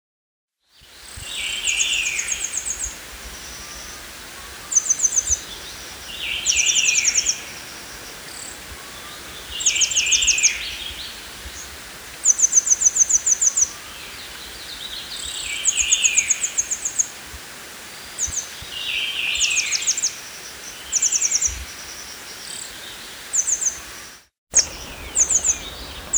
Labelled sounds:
Lemon-rumped Warbler (Phylloscopus chloronotus)
- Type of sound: song
- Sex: male
- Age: adult
- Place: Khebethang Nature Center, Wangdue Phodrang, Bhutan
- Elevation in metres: 2700
- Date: 1994-05-18 09:45
- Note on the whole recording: See mystery XC584077 for information on background species featured here in Cut 3